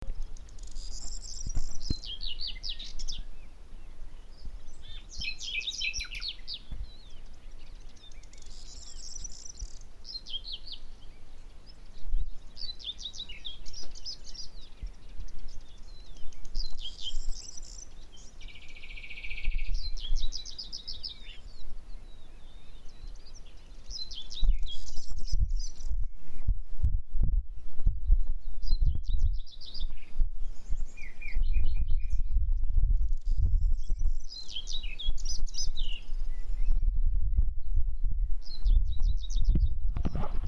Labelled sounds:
Common Whitethroat (Curruca communis)
- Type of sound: song
- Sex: male
- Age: adult
- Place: Craco, Province of Matera, Basilicata, Italy
- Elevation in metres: 260
- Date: 2022-05-13 06:00
- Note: canto anomalo